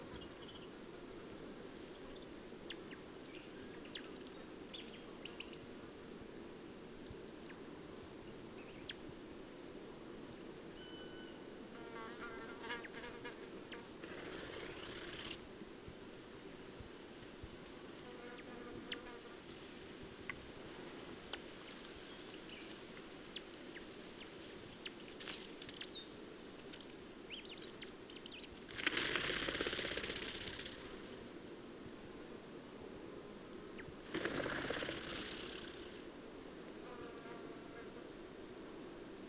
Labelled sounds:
Hazel Grouse (Tetrastes bonasia)